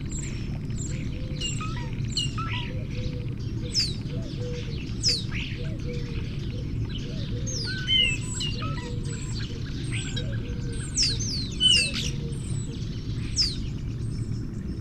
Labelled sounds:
Common Starling (Sturnus vulgaris)